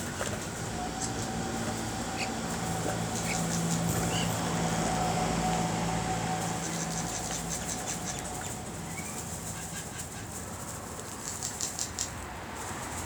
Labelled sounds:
Common Myna (Acridotheres tristis)
- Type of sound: song